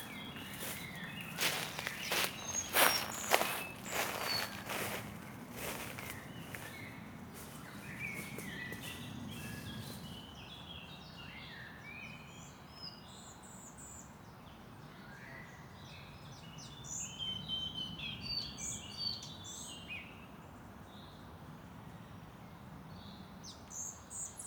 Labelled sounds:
Collared Flycatcher (Ficedula albicollis)
- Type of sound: song